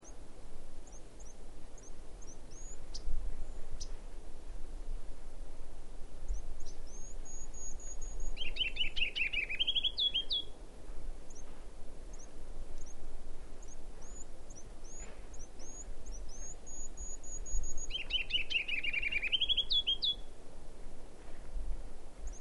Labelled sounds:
Ruby-crowned Kinglet (Corthylio calendula)
- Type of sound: song
- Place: Wheeler Peak Rd at 3105m, Great Basin NP, White Pine Cty, Nevada, United States
- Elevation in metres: 3105
- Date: 2012-06-15 15:40
- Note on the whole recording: was singing naturally - then tape-luring was used to elicit more response, and bird did come in. sang from near treetops of conifers above parking area